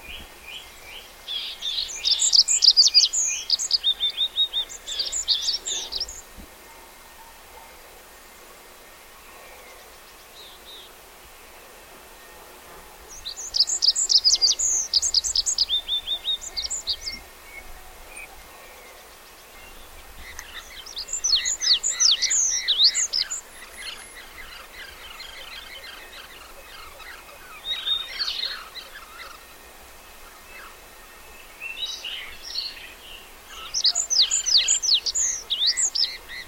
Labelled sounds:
Olive-backed Pipit (Anthus hodgsoni)
- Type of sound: song